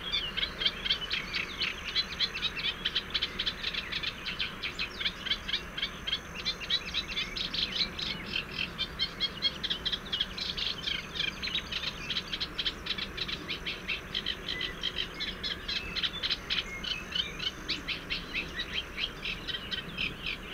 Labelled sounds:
Eurasian Reed Warbler (Acrocephalus scirpaceus)
- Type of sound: song